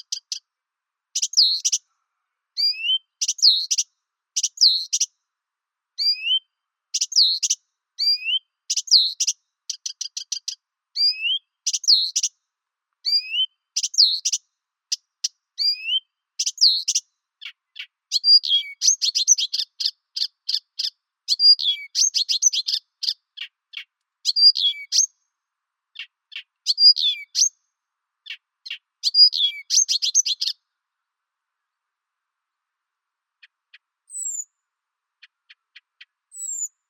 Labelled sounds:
Blyth's Reed Warbler (Acrocephalus dumetorum)
- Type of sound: song